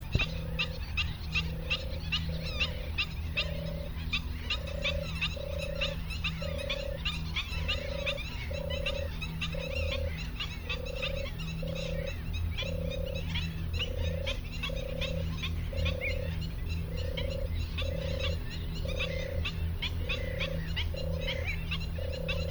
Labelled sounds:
European Turtle Dove (Streptopelia turtur)
- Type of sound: song
- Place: Cabras, Provincia di Oristano, Sardegna, Italy
- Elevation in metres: 0
- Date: 2016-06-28 06:30